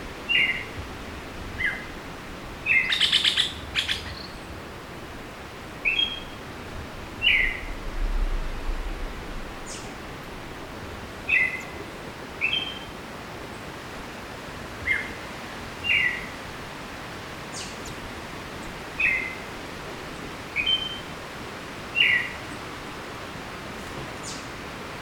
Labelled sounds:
Red-legged Thrush (Turdus plumbeus)